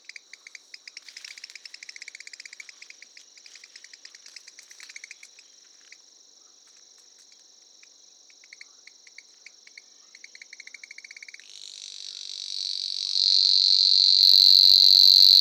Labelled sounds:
Savi's Warbler (Locustella luscinioides)
- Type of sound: call, song
- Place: Gif-sur-Yvette, Essonne, Île-de-France, France
- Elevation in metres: 70
- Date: 2020-05-30 05:00